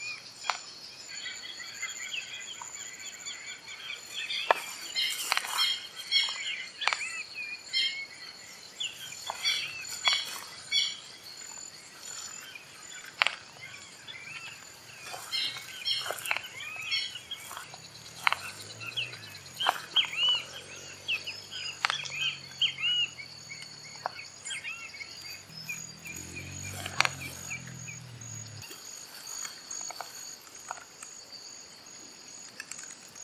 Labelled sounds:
Jabiru (Jabiru mycteria)
- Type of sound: drumming
- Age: adult
- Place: Piscicultura - Goiânia, Goiânia, Goiás, Brazil
- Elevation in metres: 700
- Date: 2019-11-05 17:41